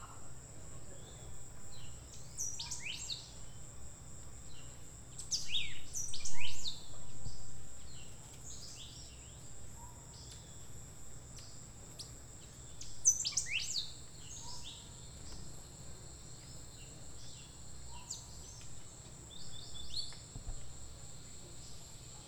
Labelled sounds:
White-lored Euphonia (Euphonia chrysopasta)
- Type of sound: song
- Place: CICRA, PE, Peru
- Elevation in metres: 350
- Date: 2007-09-28 12:42